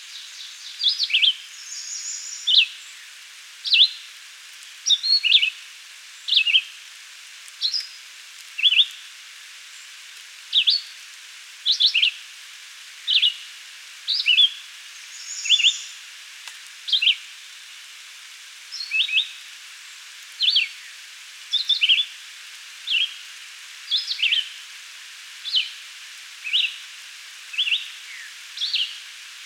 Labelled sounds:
Red-eyed Vireo (Vireo olivaceus)
- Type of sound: song